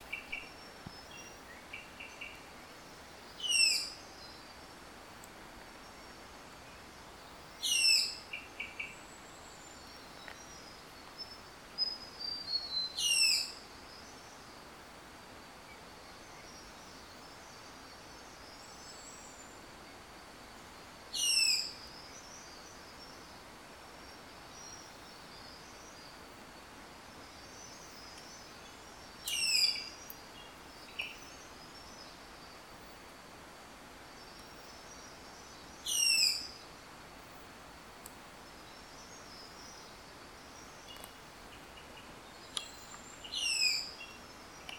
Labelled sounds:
Black-and-crimson Oriole (Oriolus cruentus)
- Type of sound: song
- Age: adult
- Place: Liwagu River trail, Mount Kinabalu, Sabah, Borneo, Malaysia
- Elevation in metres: 1700
- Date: 2020-03-13 07:25